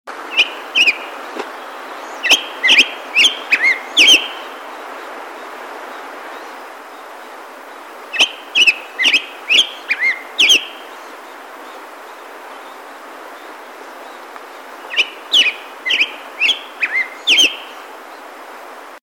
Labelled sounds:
Black-headed Grosbeak (Pheucticus melanocephalus)
- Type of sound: song
- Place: Cuarenta Casas, Sierra Madre Occidental, Chihuahua, Mexico
- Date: 2006-07-18